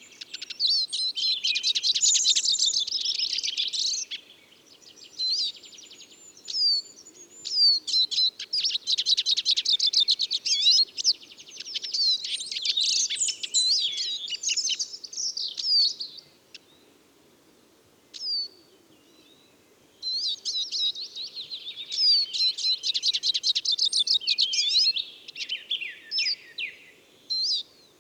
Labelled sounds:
Eurasian Siskin (Spinus spinus)
- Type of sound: song